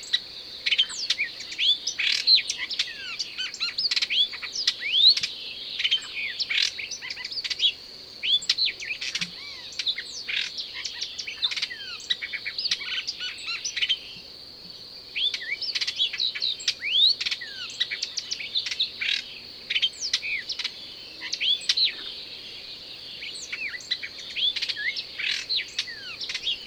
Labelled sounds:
Hooded Oriole (Icterus cucullatus)
- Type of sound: dawn song